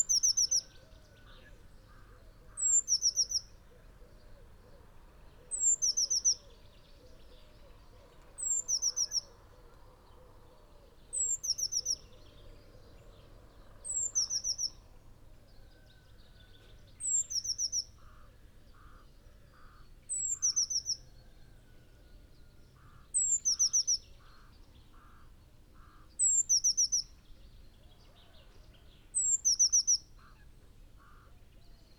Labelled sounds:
Eurasian Blue Tit (Cyanistes caeruleus)
- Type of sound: song
- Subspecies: obscurus
- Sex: male
- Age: adult
- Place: Ryedale District (near Helperthorpe), North Yorkshire, England, United Kingdom
- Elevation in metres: 80
- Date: 2021-02-15 07:21